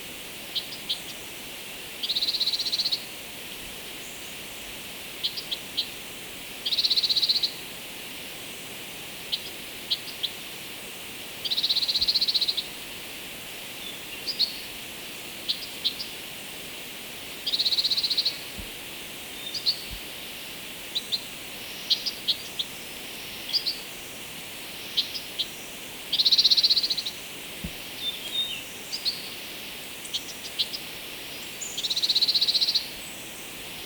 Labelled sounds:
Indonesian Serin (Chrysocorythus estherae)
- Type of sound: song